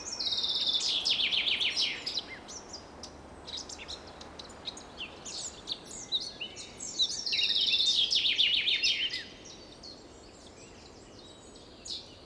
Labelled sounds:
Common Chaffinch (Fringilla coelebs)
- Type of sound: song